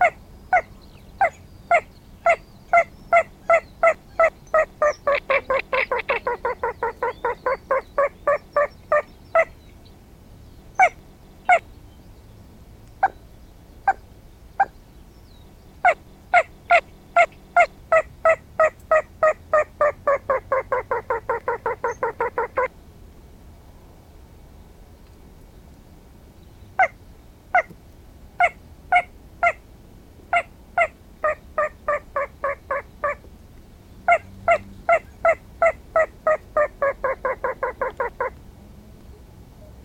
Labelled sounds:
Little Crake (Zapornia parva)
- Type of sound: song